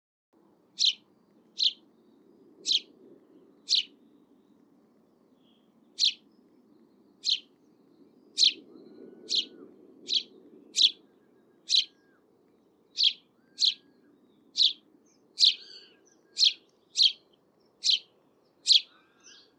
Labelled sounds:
House Sparrow (Passer domesticus)
- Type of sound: song
- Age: adult
- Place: Daviaud - Champ Fourny, France
- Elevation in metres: 0
- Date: 2023-04-21 08:50